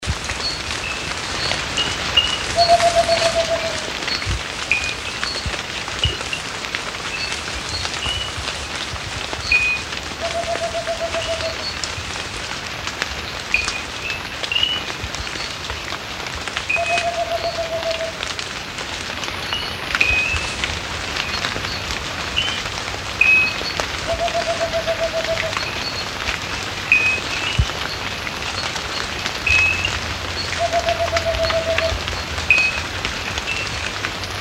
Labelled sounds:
White-throated Screech Owl (Megascops albogularis)
- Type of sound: song
- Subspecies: macabrus
- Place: Loja: Bosque de Hanne, 2 km WSW Utuana, Ecuador
- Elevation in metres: 2500
- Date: 2003-02-13 18:55